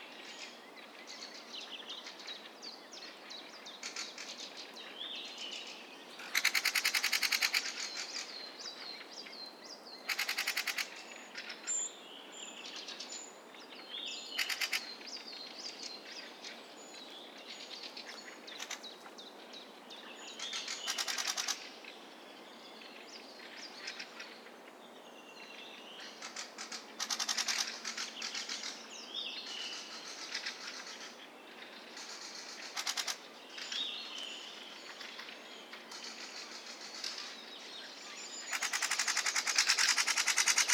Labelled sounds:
Fieldfare (Turdus pilaris)